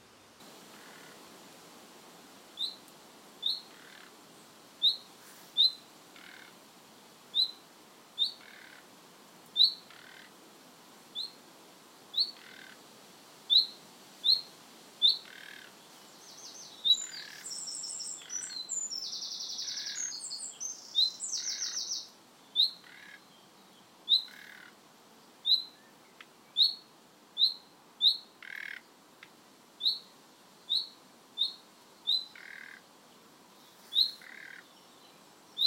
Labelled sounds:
Common Nightingale (Luscinia megarhynchos)
- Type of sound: alarm call